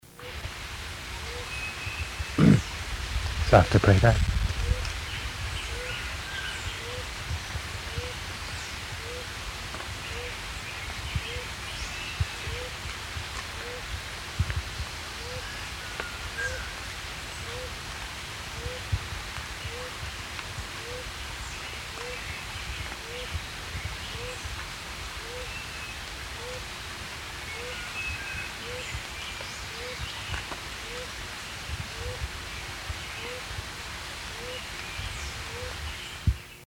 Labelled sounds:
Maroon-chested Ground Dove (Paraclaravis mondetoura)
- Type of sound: song
- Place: Azuay: upper Yunguilla Valley, Ecuador
- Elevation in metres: 1650
- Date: 2009-03-03
- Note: Bamboo stand in undergrowth of humid ravine in semi-arid valley